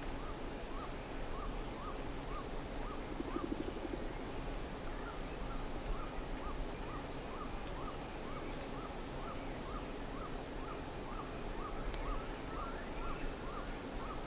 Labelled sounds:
Andean Guan (Penelope montagnii)
- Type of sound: call